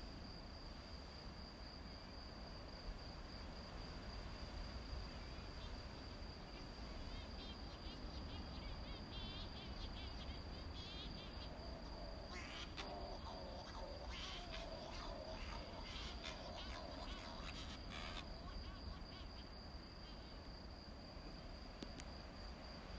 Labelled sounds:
Cory's Shearwater (Calonectris borealis)
- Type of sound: song